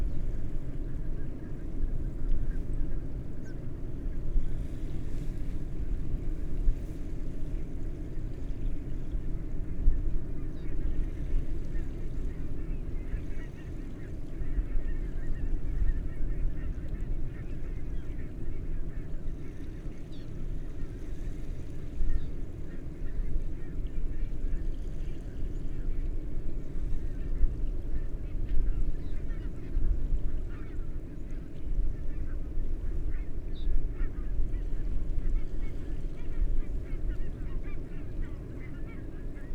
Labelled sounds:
Pink-footed Goose (Anser brachyrhynchus)
- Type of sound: call, flight call
- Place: Budle Farm Campsite, Northumberland, England, United Kingdom
- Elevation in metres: 0
- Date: 2023-11-05 08:50